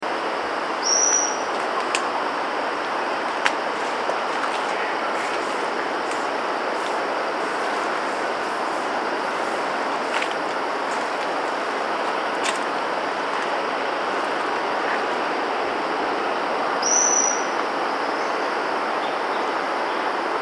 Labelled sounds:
Bornean Whistling Thrush (Myophonus borneensis)
- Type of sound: call
- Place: Mount Kinabalu National Park, Sabah (Malaysia), Malaysia
- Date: 2002-01-09
- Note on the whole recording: whistle